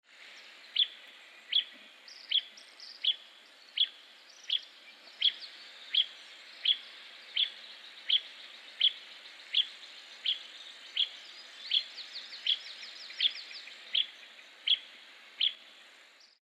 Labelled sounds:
Lesser Honeyguide (Indicator minor)
- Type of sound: song
- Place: Amani Mountain Reserve, Tanga, Tanzania
- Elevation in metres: 950
- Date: 2011-11-05 09:36